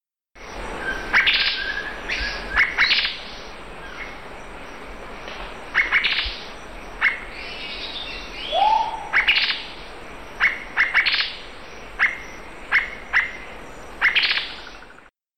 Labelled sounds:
Cinereous Antshrike (Thamnomanes caesius)
- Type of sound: call
- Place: BDFFP, Amazonas state, Brazil
- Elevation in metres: 110